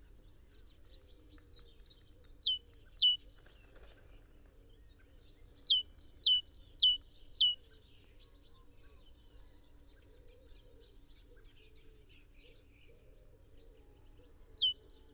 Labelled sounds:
Great Tit (Parus major)
- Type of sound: song